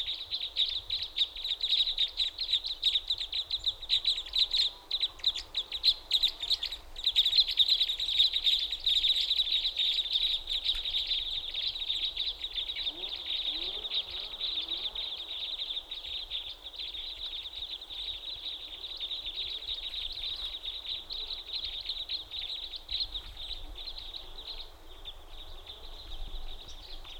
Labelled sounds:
Red Crossbill (Loxia curvirostra)